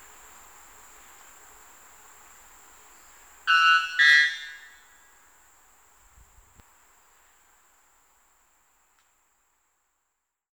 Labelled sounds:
White Bellbird (Procnias albus)
- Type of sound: song